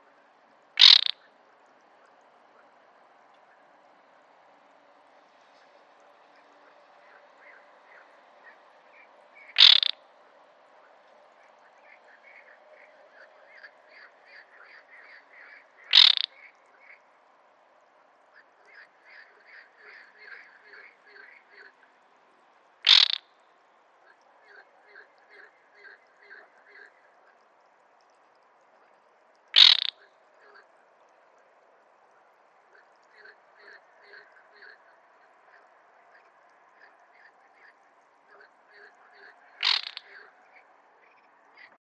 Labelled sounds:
Baillon's Crake (Zapornia pusilla)
- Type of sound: female song? or short male song?